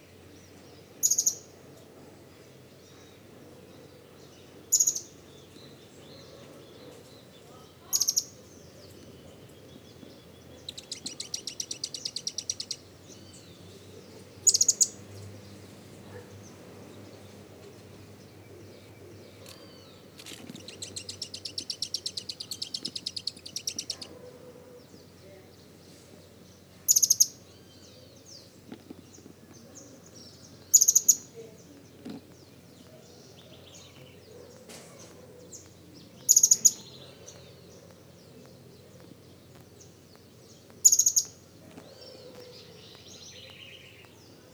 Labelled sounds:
White-crested Tyrannulet (Serpophaga subcristata)
- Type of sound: call, song
- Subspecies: straminea
- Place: Caxambu, Minas Gerais, Brazil
- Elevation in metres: 900
- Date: 2022-07-29 08:23